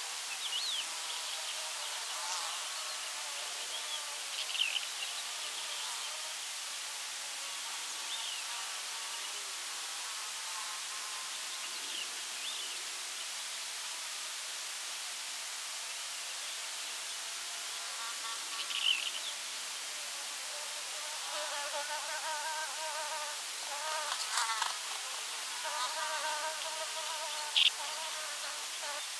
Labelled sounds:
Western Black-eared Wheatear (Oenanthe hispanica)